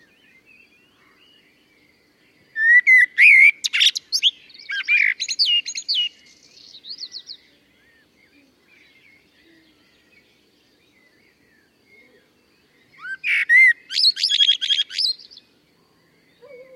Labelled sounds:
Common Blackbird (Turdus merula)
- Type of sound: song